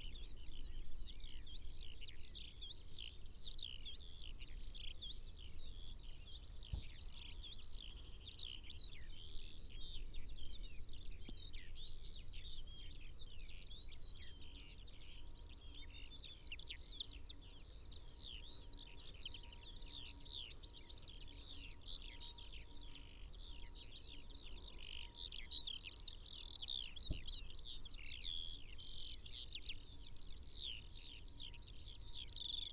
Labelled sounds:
Eurasian Skylark (Alauda arvensis)
- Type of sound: song